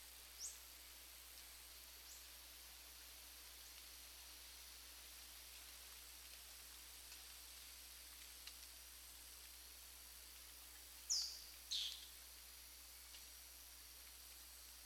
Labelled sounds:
Red-headed Manakin (Ceratopipra rubrocapilla)
- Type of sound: song